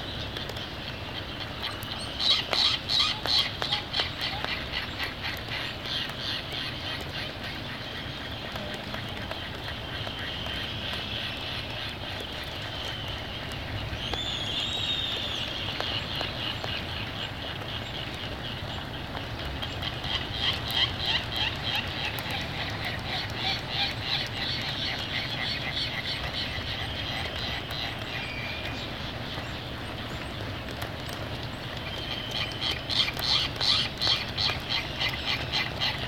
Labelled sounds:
Laysan Albatross (Phoebastria immutabilis)